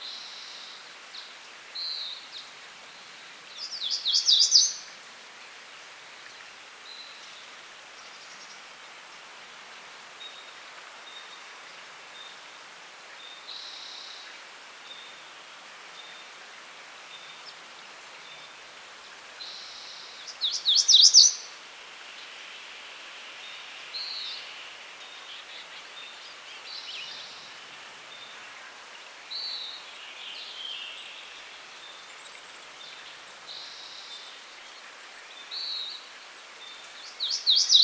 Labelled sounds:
MacGillivray's Warbler (Geothlypis tolmiei)
- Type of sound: song